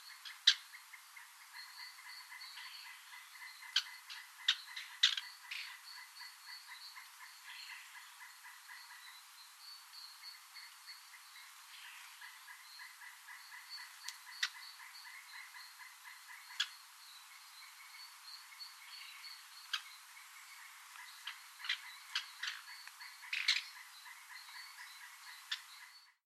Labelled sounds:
Rufous-crowned Tody-Flycatcher (Poecilotriccus ruficeps)
- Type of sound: call
- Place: Reserva Bosque Hanne, Utuana, Loja, Ecuador
- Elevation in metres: 1400
- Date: 2015-01-15 10:00